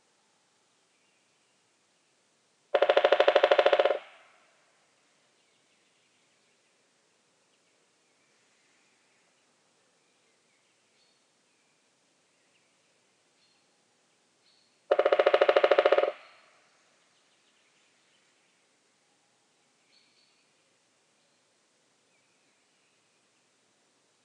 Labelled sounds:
Eurasian Three-toed Woodpecker (Picoides tridactylus)
- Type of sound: drumming